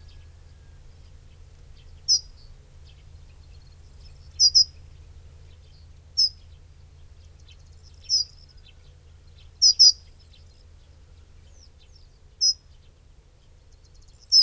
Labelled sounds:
Dunnock (Prunella modularis)
- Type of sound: call